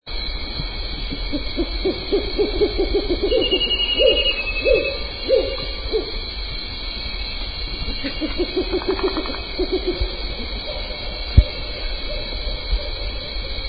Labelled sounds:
Mottled Owl (Strix virgata)
- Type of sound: call, song
- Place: Laguna de Pedro Palo, Tena, Cundinamarca, Colombia
- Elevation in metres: 1900
- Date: 2018-10-08 01:25
- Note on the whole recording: Dos individuos